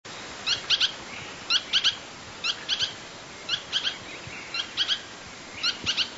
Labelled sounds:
Spix's Spinetail (Synallaxis spixi)
- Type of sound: song
- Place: Brazil Caraca Monastery, Minas Gerais, Brazil
- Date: 1997-09-23